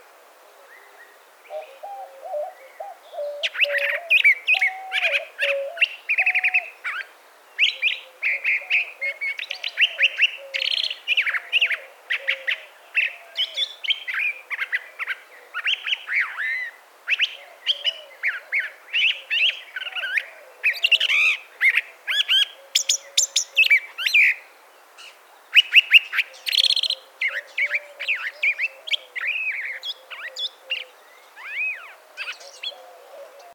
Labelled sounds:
Curve-billed Thrasher (Toxostoma curvirostre)
- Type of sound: song